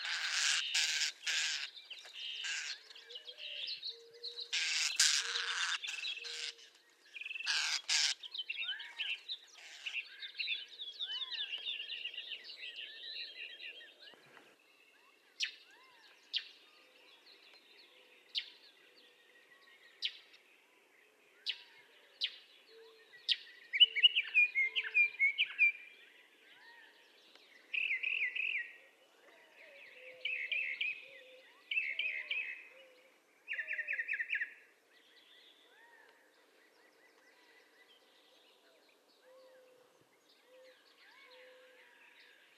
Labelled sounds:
Northern Mockingbird (Mimus polyglottos)